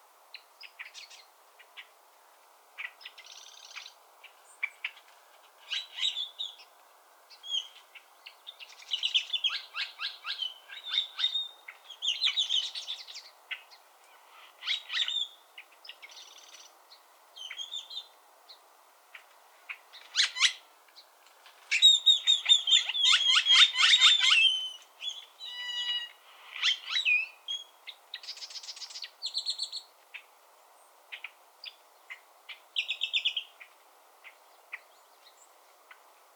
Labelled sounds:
Great-tailed Grackle (Quiscalus mexicanus)